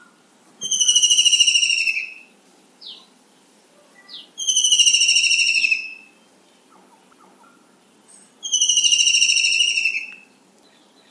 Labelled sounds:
White-throated Kingfisher (Halcyon smyrnensis)
- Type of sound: call
- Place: Dankuni, Hooghly, West Bengal, India
- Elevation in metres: 10
- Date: 2020-04-28 08:30